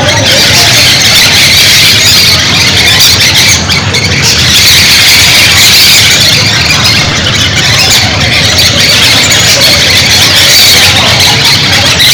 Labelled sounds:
Painted Parakeet (Pyrrhura picta)